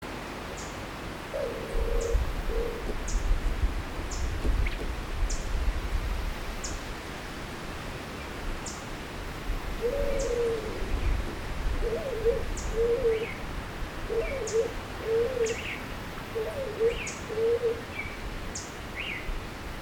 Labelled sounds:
White-crowned Pigeon (Patagioenas leucocephala)
- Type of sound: call, song
- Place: Puerto Plata, Dominican Republic
- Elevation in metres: 60
- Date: 2015-01-24 14:00